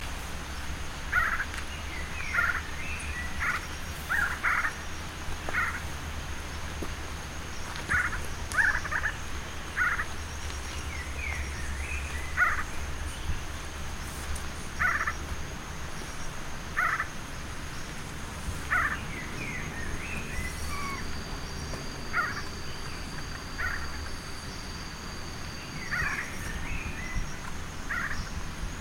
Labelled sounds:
Black-crowned Antshrike (Thamnophilus atrinucha)
- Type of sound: alarm call
- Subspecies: atrinucha
- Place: Reserva Buenaventura (eastern access track), Piñas, El Oro, Ecuador
- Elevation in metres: 750
- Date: 2020-02-12 08:16